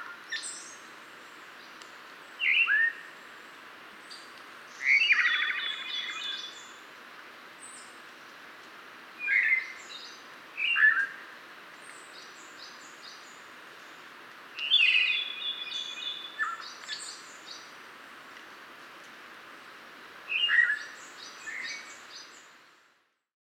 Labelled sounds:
Amami Thrush (Zoothera major)
- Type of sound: song